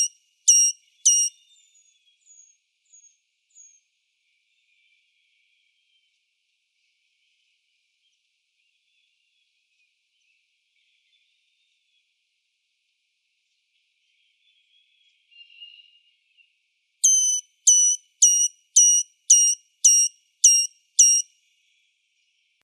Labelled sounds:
Violet-crowned Hummingbird (Leucolia violiceps)
- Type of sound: song